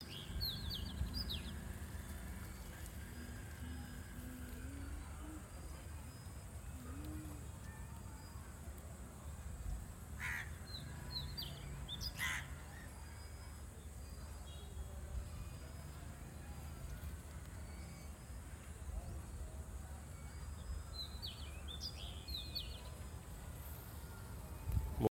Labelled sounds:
Pied Bush Chat (Saxicola caprata)
- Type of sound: song
- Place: Chennai, Kanchipuram, Tamil Nadu, India
- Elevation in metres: 10
- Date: 2018-03-11 18:30
- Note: A male was singing from the top of bush in what appeared to be courtship/territorial display, though no females were seen nearby. Was frequently flying up and landing on nearby bushes Recorded using RecForge II app and converted to .mp3 using Anyvideoconverter